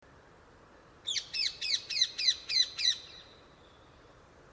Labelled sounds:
Rose-ringed Parakeet (Psittacula krameri)
- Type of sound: flight call
- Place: Neuenheimer Feld, Rhein-Neckar-Kreis (near Heidelberg), Karlsruhe, Baden-Württemberg, Germany
- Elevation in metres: 110
- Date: 2018-12-24 09:09